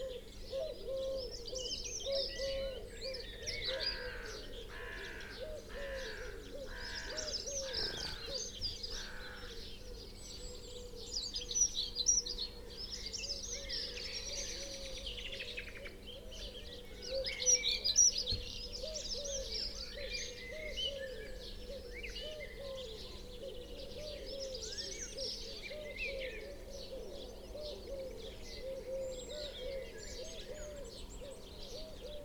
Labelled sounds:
Common Blackbird (Turdus merula)
- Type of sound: song